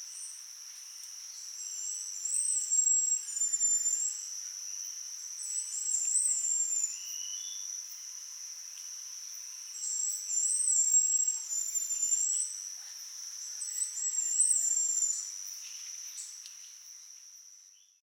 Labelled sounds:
Bicol Ground Warbler (Robsonius sorsogonensis)